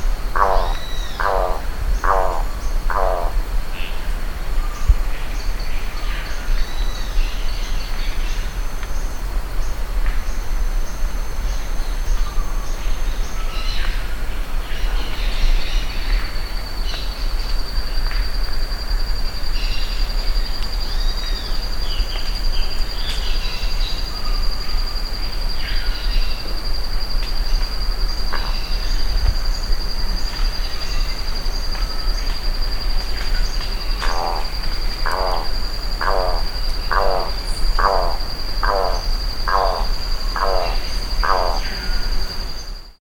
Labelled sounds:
Golden-collared Toucanet (Selenidera reinwardtii)
- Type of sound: song?